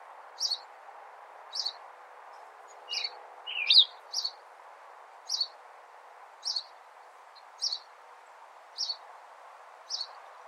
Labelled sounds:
House Sparrow (Passer domesticus)
- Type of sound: song
- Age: adult
- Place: NE Woodinville Dr & Brickyard Rd NE (near Woodinville), King County, Washington, United States
- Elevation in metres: 30
- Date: 2021-06-18 19:30
- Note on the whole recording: My first attempt at a "low noise" recording on my patio with a Zoom h5. Several postprocessing methods used to reduce traffic noise that cause noticeable compression artifacts - but I think the birdsongs are clear. This is taken from my second story apartment patio near a tree that the birds appreciate. House sparrows, hummingbirds, and others in the background are present. Any input identifying specific calls is appreciated